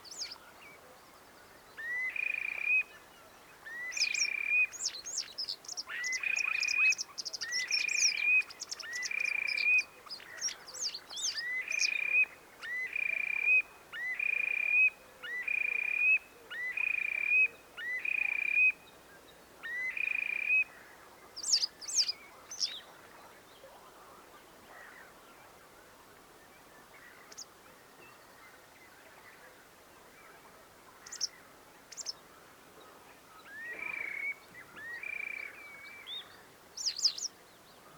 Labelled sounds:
Terek Sandpiper (Xenus cinereus)
- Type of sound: song